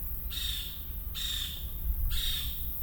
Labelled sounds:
Red-crowned Woodpecker (Melanerpes rubricapillus)
- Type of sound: song
- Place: Fort Kobbe, Panamá, Panama
- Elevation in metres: 20
- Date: 2017-03-14 11:03
- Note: Singing out of view above me in the canopy